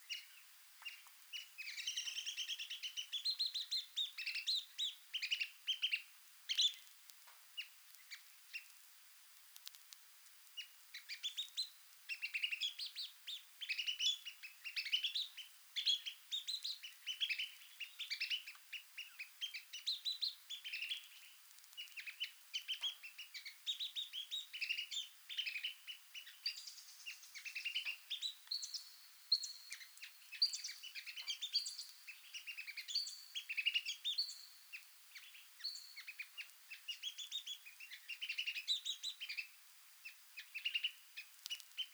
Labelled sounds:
Pygmy Nuthatch (Sitta pygmaea)
- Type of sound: call